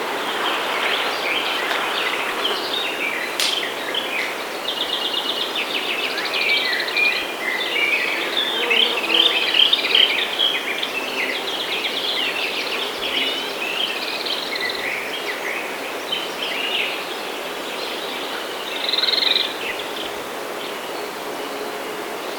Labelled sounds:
Garden Warbler (Sylvia borin)